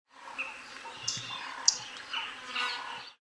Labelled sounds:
Spotted Flycatcher (Muscicapa striata)
- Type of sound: call
- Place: Mahango Game reserve, Namibia
- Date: 2016-11-19 9:00